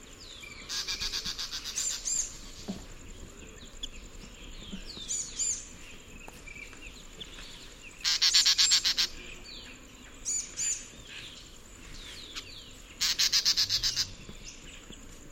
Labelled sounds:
Malagasy Paradise Flycatcher (Terpsiphone mutata)
- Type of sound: call
- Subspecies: voeltzkowiana
- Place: Ouallah 1, Nioumachoua, Mohéli, Comoros
- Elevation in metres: 40
- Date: 2017-10-12 15:00